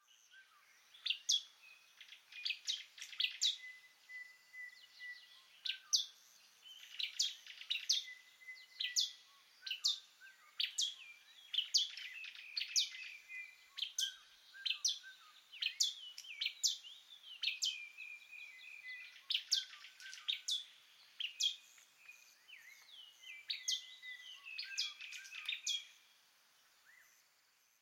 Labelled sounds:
Singing Cisticola (Cisticola cantans)
- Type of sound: song
- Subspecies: pictipennis
- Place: Maruri, Nairobi, Kenya
- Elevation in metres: 1600
- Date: 2015-12-08 07:30